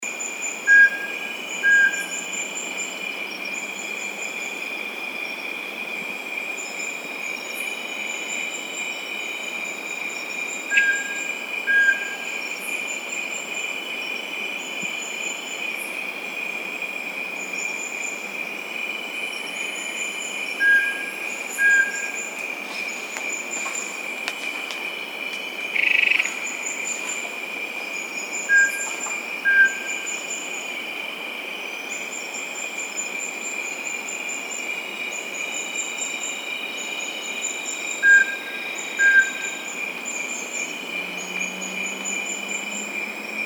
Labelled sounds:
Mountain Scops Owl (Otus spilocephalus)
- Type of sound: song
- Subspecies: vulpes
- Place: Bukit Fraser, border of Pahang and Selangor, Malaysia
- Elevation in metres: 1200
- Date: 2008-06-07 06:08